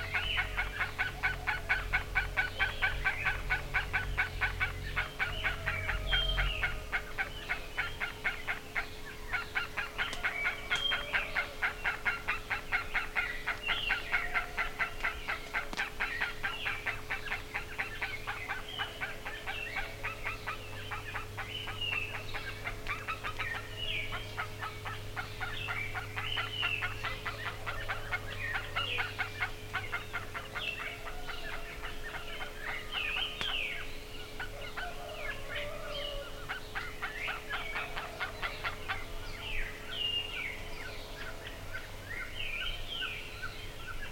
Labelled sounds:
Andean Guan (Penelope montagnii)
- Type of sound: call